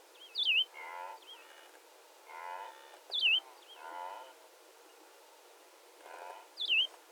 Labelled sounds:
Yellow-throated Longclaw (Macronyx croceus)
- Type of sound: song
- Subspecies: croceus
- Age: adult
- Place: Near Mara River, Mara, Narok County, Kenya
- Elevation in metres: 1500
- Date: 2020-08-02 06:47
- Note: Bird calling on grass tussock in dry savannah. Wildebeest in the background. Recording extracted from camera video. Noise below 300 kHz removed using Audacity